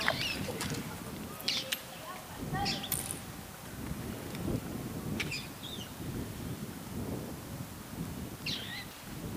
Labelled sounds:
Wallcreeper (Tichodroma muraria)
- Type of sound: call
- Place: La Jacetania, Huesca, Aragón, Spain
- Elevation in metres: 2000
- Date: 2020-08-26 13:30